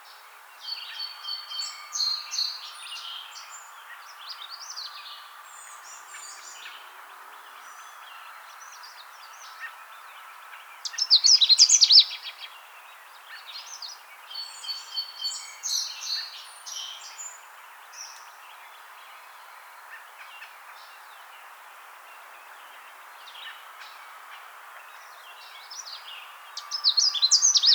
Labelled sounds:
Canada Warbler (Cardellina canadensis)
- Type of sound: song